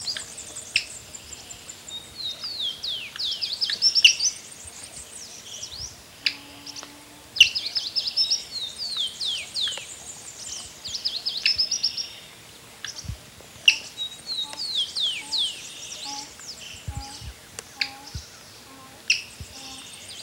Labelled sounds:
Pearly-vented Tody-Tyrant (Hemitriccus margaritaceiventer)
- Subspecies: wuchereri